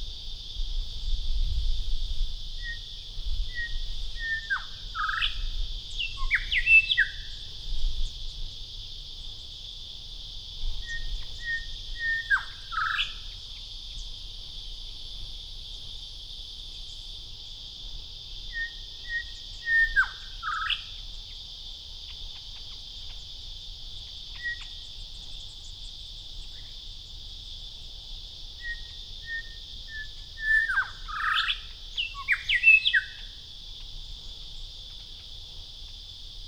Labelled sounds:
Grey Shrikethrush (Colluricincla harmonica)
- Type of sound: song